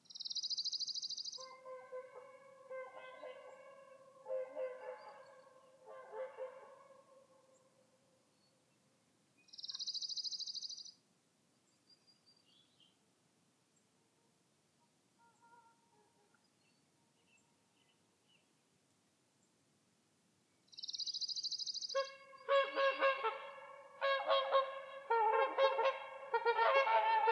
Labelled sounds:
Trumpeter Swan (Cygnus buccinator)